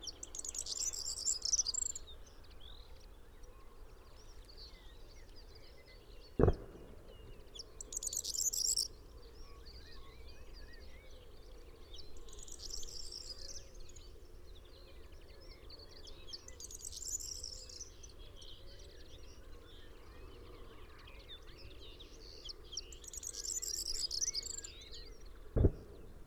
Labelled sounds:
Corn Bunting (Emberiza calandra)
- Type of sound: song